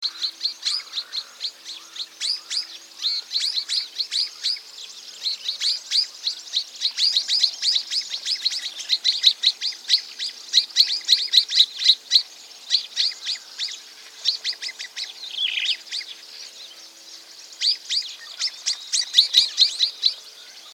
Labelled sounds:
Levaillant's Cisticola (Cisticola tinniens)
- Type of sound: alarm call
- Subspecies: tinniens
- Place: Benfontijn Gamereserve, Lejweleputswa, Free State, South Africa
- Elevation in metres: 1200
- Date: 2013-01-10